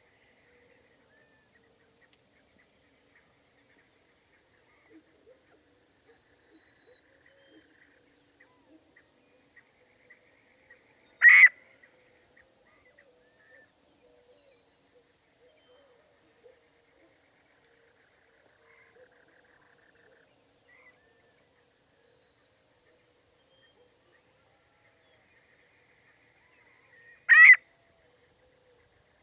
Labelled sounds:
Scaled Quail (Callipepla squamata)